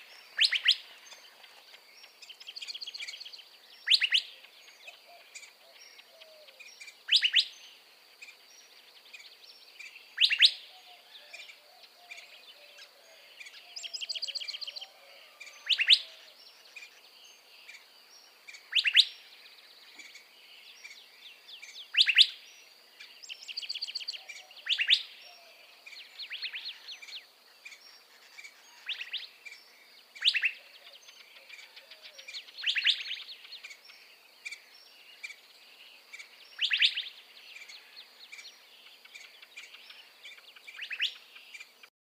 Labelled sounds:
Curve-billed Thrasher (Toxostoma curvirostre)